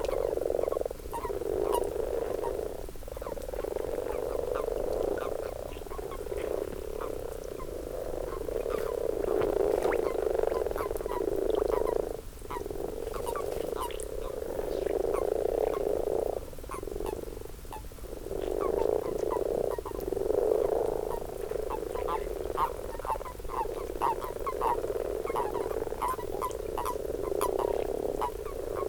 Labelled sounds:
Common Frog (Rana temporaria)
- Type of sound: advertisement call